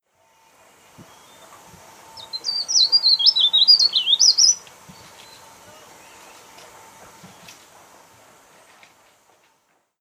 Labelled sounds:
Mountain Leaf Warbler (Phylloscopus trivirgatus)
- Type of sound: song
- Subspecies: parvirostris
- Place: Genting Highlands, Bentong, Selangor, Malaysia
- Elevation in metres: 1700
- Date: 2019-03-02 10:30